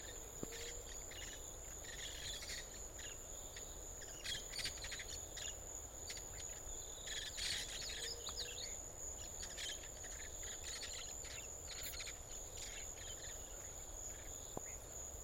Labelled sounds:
Brown-hooded Parrot (Pyrilia haematotis)
- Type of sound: call
- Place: Parque Nacional Rincon de la Vieja, Costa Rica
- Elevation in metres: 810
- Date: 2010-09-17
- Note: flight calls of several individuals in flock of ten